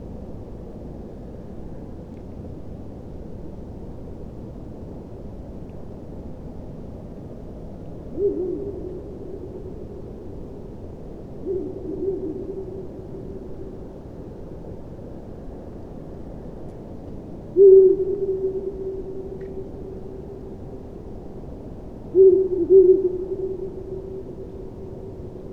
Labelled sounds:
Ural Owl (Strix uralensis)
- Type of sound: song